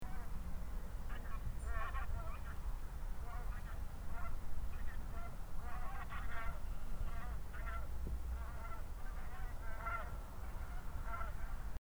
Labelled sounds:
Taiga Bean Goose (Anser fabalis)
- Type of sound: flight call
- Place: Great Britain (near Slamannan), Falkirk, Scotland, United Kingdom
- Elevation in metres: 190
- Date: 2021-11-14 16:00